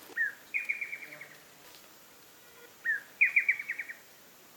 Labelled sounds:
Blackish Antbird (Cercomacroides nigrescens)
- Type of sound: song
- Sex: male
- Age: adult
- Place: Condomínio Tucunaré, Sinop-Mato Grosso, Brazil
- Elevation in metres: 320
- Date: 2022-09-17 17:40
- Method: in the hand